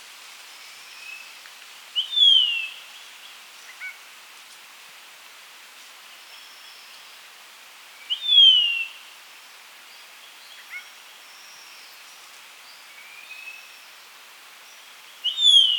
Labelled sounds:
Waller's Starling (Onychognathus walleri)
- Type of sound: call